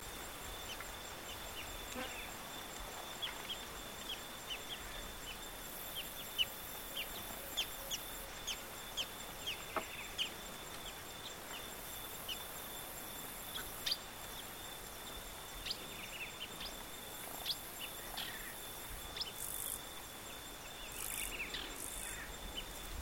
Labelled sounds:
Senegal Eremomela (Eremomela pusilla)
- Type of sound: call, flight call
- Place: Station scientifique de Lamto, Ivory Coast
- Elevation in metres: 80
- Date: 2016-11-20 10:00